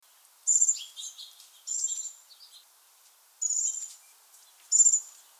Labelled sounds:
American Bushtit (Psaltriparus minimus)
- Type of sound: song
- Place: Lafayette, Boulder, Colorado, United States
- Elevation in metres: 1600
- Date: 2015-02-06 09:01
- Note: I'm wondering if this vocalization functions as song in the Bushtit